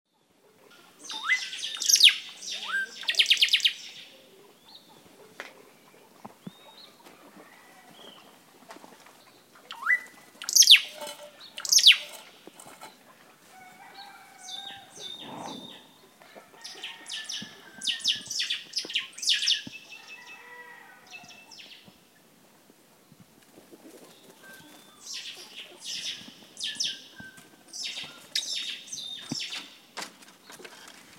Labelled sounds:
Scrub Blackbird (Dives warczewiczi)
- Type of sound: song
- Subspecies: warczewiczi
- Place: Reserva Natural La Ceiba (Zapotillo - Loja) Cabeza de Toro, Ecuador
- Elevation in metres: 460
- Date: 2014-09-05 09:30